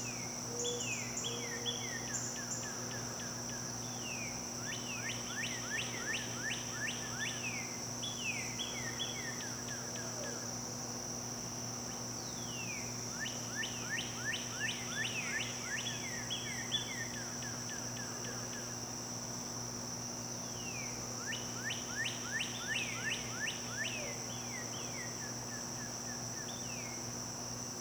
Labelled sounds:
Northern Cardinal (Cardinalis cardinalis)
- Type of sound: song
- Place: Marshall Township (near Wexford), Allegheny County, Pennsylvania, United States
- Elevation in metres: 360
- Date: 2011-08-06 06:00
- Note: Not modified. Gardens in Tyburn Drive, Wexford